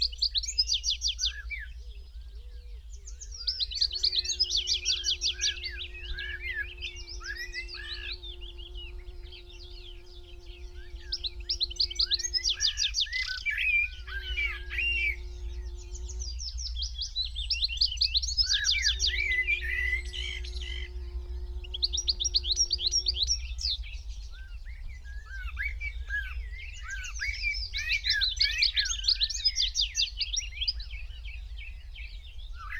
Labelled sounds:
European Goldfinch (Carduelis carduelis)
- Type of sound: song